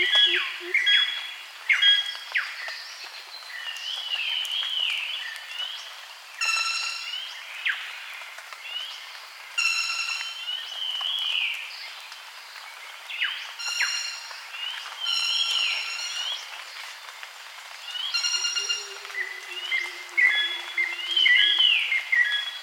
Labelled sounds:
Greater Flameback (Chrysocolaptes guttacristatus)
- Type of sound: song